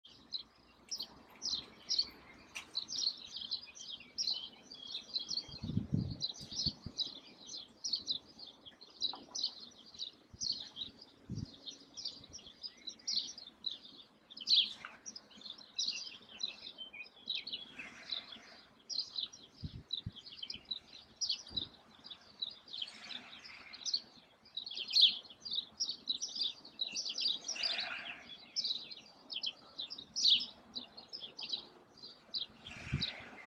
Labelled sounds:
Italian Sparrow (Passer italiae)
- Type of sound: song
- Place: Locarno, S. Antonio Chiesa (near Locarno), Locarno, Ticino, Switzerland
- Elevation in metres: 220
- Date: 2017-06-26 10:00